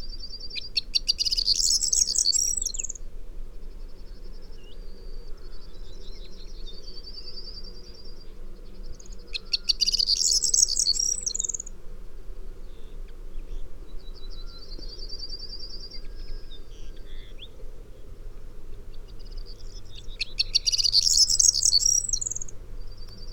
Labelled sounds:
Corn Bunting (Emberiza calandra)
- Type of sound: song